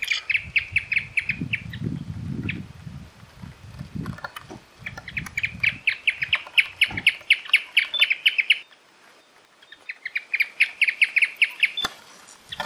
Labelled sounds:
Band-tailed Hornero (Furnarius figulus)
- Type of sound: song